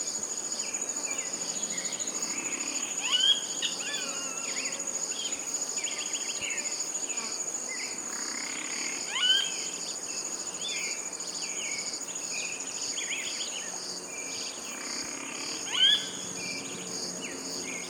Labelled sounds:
Blackish Rail (Pardirallus nigricans)